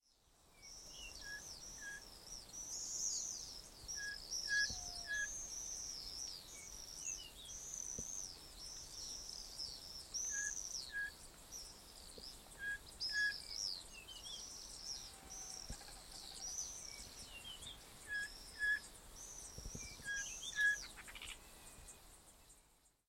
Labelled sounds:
Cape Batis (Batis capensis)
- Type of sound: call, song
- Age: juvenile
- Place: God's Window, Grasskop, South Africa
- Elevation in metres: 1700
- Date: 2017-04-06 07:30
- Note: Male appearing close by and giving low piping notes; finally stopping to chase a Bar-throated Apalis in the same bush at the end. Note sure if the gravelly note at the very end is also the Batis